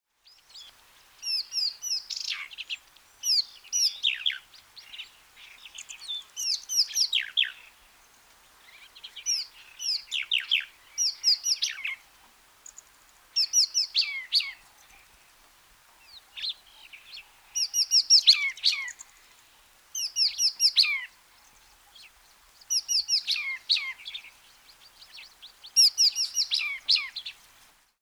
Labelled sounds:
Rattling Cisticola (Cisticola chiniana)
- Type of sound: song
- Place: Nanzhila plains, Kafue National Park, Southern Province, Zambia
- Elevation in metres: 1000
- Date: 2020-07-10